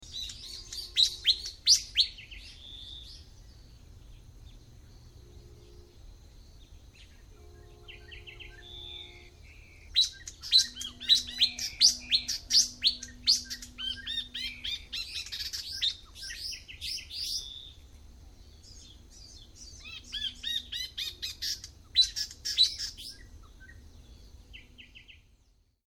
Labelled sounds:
Red-faced Cisticola (Cisticola erythrops)
- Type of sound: song
- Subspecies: sylvia
- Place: Kenya Maruri, Nairobi, Kenya
- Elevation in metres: 1800
- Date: 2008-04-29 17:55